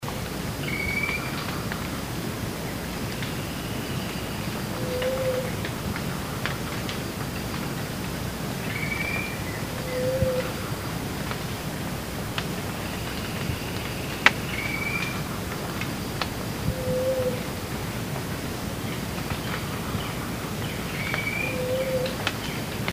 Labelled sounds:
Zimmer's Tody-Tyrant (Hemitriccus minimus)
- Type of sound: call
- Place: Left bank of Rio Teles Pires, Paranaita, Mato Grosso, Brazil
- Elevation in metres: 190
- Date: 2009-06-09 06:30
- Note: discussed in the mysteries page (cat.n 1051)